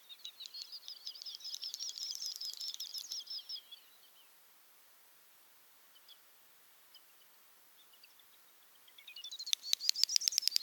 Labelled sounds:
Great Snipe (Gallinago media)
- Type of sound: song